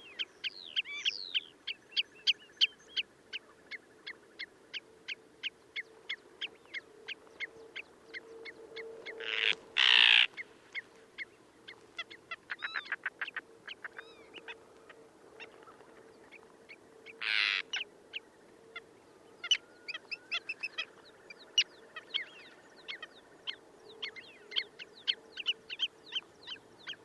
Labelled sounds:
Arctic Tern (Sterna paradisaea)
- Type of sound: alarm call